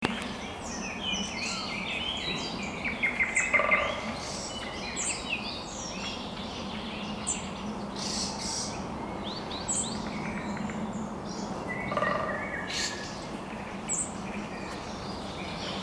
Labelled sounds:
Great Spotted Woodpecker (Dendrocopos major)
- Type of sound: drumming
- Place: Cheboksary, gorod Cheboksary, Республика Чувашская - Чувашия, Russian Federation
- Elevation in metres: 190
- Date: 2014-05-30 13:00